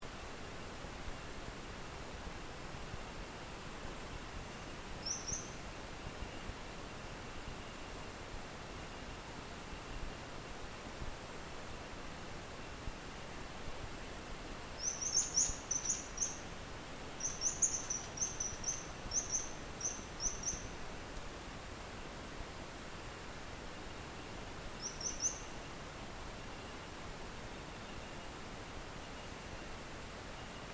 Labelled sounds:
Shining-blue Kingfisher (Alcedo quadribrachys)
- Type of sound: call
- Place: Cavalla River, Grand Gedeh, Liberia
- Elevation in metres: 240
- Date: 2013-02-14 08:35
- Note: Calls of two Shining-blue Kingfishers perched close to water level on the other side of the Cavalla River (they were in Cote d'Ivoire, I was in Liberia). .WAV file available